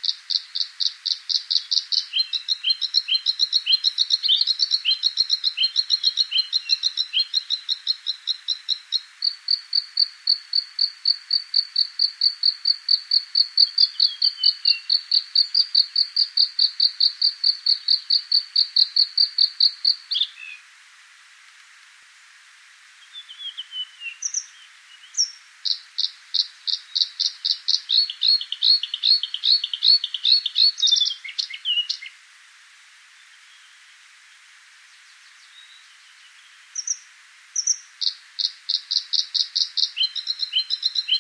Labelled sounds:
Bluethroat (Luscinia svecica)
- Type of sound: song